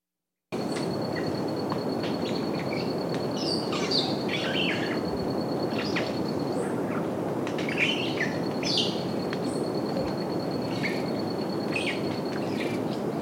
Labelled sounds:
Red-bellied Grackle (Hypopyrrhus pyrohypogaster)